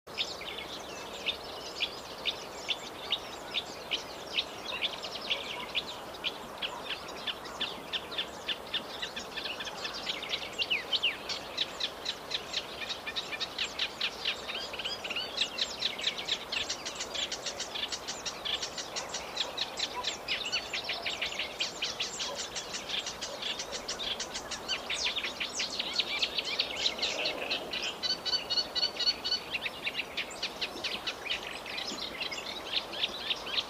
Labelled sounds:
African Reed Warbler (Acrocephalus baeticatus)
- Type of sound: song
- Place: charca de diego puertas, los palacios, sevilla, andalucía, Spain
- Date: 2015-05-20